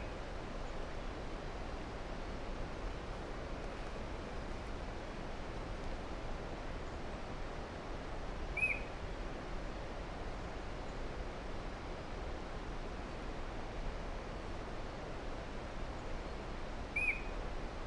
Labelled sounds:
Oxapampa Antpitta (Grallaria centralis)
- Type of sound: call